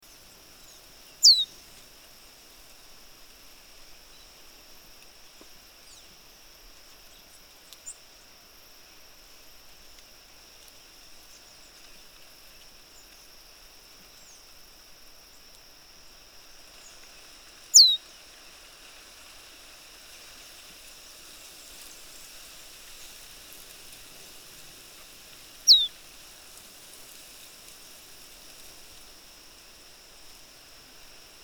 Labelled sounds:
Ruddy-breasted Seedeater (Sporophila minuta)
- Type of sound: call
- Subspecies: minuta
- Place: Chical road, Carchi, Ecuador
- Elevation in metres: 1300
- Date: 2011-08-01 15:00
- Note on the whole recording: natural vocalization; calls from a male bird at the edge of a dry garden in a small town